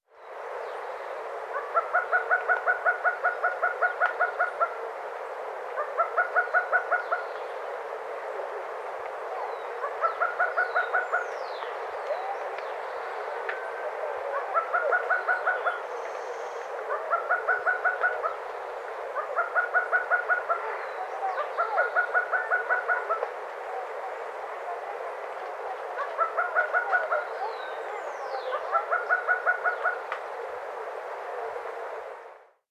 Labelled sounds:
Blackish Tapaculo (Scytalopus latrans)
- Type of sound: song
- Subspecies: intermedius
- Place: Abra Barra Negro, Amazonas, Peru
- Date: 2008-01-07 12:15
- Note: ID certainty 100%. (Archiv. tape 527 side A track 83 seq. A)